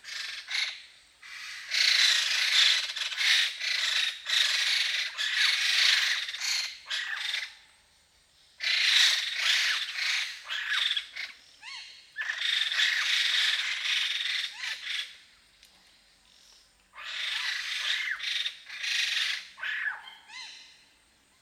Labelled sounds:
White-crested Laughingthrush (Garrulax leucolophus)
- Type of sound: call